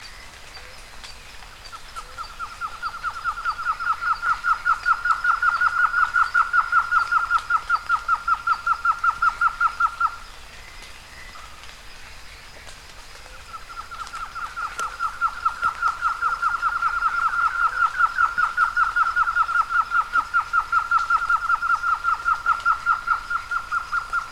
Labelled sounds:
Blue-crowned Trogon (Trogon curucui)
- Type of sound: song
- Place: Chapada de Araripe, Ceará, Brazil
- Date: 2004-01-30 06:45
- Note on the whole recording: ID certainty 90%. (Archiv. tape 305 side A track 7 seq. A)